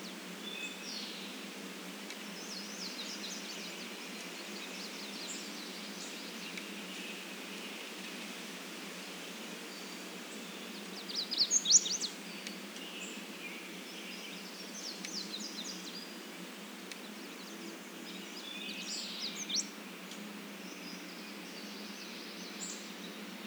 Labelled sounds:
Chestnut-sided Warbler (Setophaga pensylvanica)
- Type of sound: song